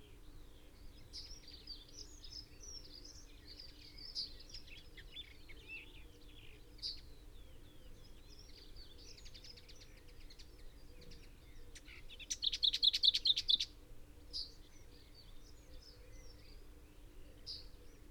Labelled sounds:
Lesser Whitethroat (Curruca curruca)
- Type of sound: song